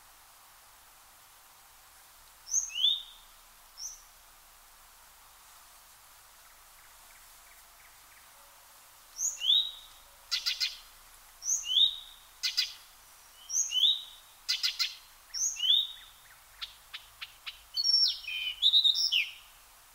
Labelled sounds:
Blyth's Reed Warbler (Acrocephalus dumetorum)